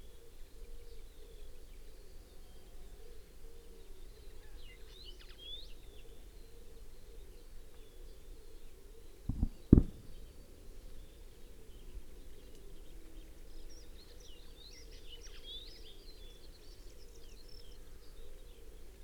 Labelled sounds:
Corn Bunting (Emberiza calandra)
- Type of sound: song